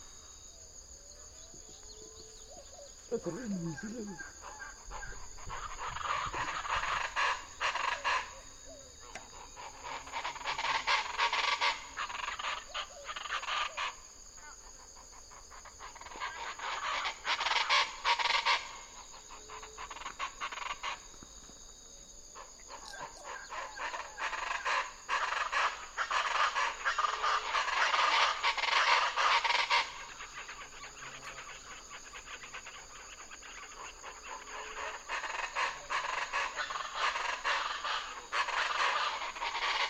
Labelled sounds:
West Mexican Chachalaca (Ortalis poliocephala)
- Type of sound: song